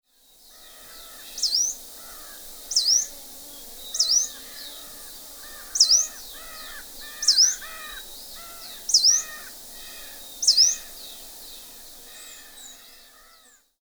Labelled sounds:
Swallow-tailed Hummingbird (Eupetomena macroura)
- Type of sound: dawn song
- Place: Estação Biológica de Canudos, Brazil
- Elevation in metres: 500
- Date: 2019-03-17 05:30